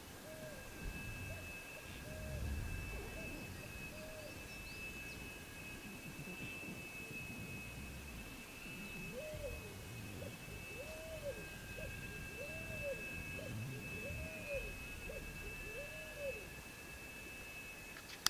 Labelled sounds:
Pale-vented Pigeon (Patagioenas cayennensis)
- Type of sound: song